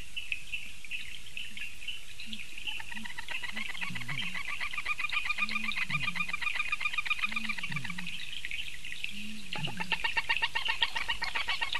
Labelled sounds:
Eurasian Bittern (Botaurus stellaris)